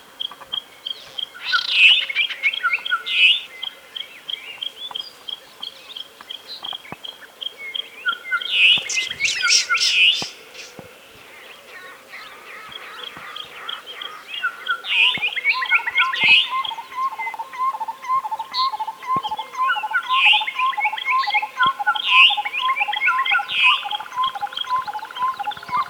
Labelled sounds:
Bokmakierie (Telophorus zeylonus)
- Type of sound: call
- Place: Potchefstroom, Southern DC, North West, South Africa
- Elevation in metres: 1400
- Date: 2019-02-19 06:00